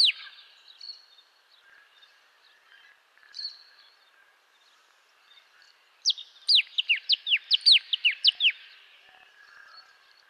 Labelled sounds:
Bolivian Blackbird (Oreopsar bolivianus)